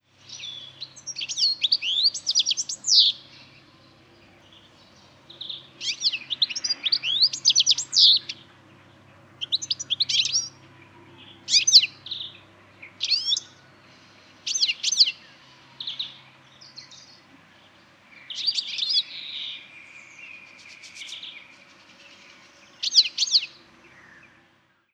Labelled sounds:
European Goldfinch (Carduelis carduelis)
- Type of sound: call
- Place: Umeå stad, Västerbottens län, Sweden
- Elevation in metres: 10
- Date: 2021-11-11 13:00